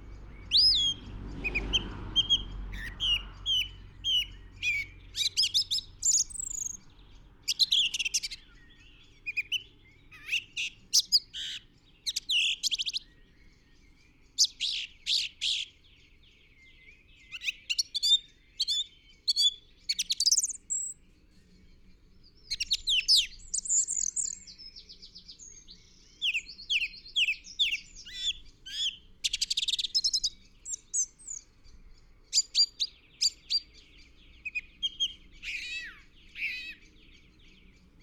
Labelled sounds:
Song Thrush (Turdus philomelos)
- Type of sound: song